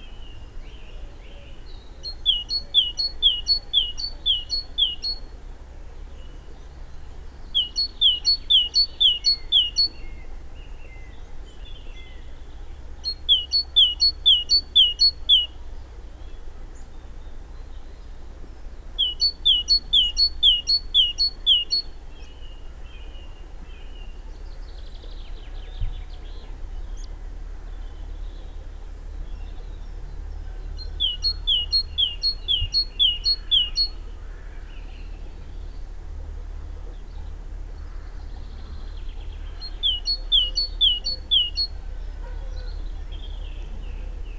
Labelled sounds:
Great Tit (Parus major)
- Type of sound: song